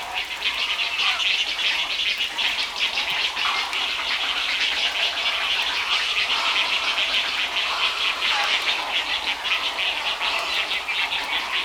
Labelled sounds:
Grey Heron (Ardea cinerea)